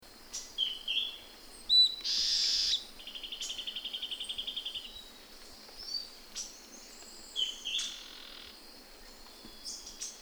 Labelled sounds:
Ochre-rumped Antbird (Drymophila ochropyga)
- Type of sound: call, song
- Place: Juquitiba, Juquitiba, São Paulo- Caramirangas dirty road, Brazil
- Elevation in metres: 650
- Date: 2021-03-31 08:00